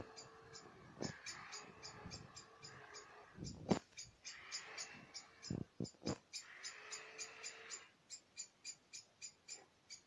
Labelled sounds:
Common Blackbird (Turdus merula)
- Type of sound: call